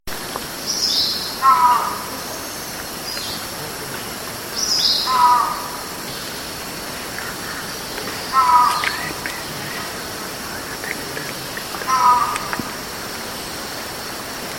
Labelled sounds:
Keel-billed Motmot (Electron carinatum)
- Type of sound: call
- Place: Chile, South of SiksaTingni, Honduras
- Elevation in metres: 150
- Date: 2017-05-12 11:00